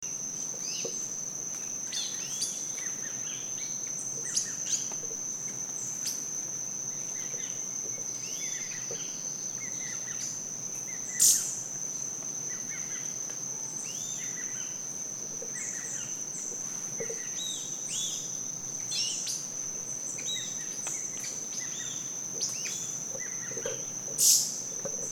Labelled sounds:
Yellow-green Grosbeak (Caryothraustes canadensis)
- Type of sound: call
- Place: Taquara - Belmonte, Bahia, Brazil
- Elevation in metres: 220
- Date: 2014-09-17 07:00
- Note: FCF01301 - Fonoteca Casa da Floresta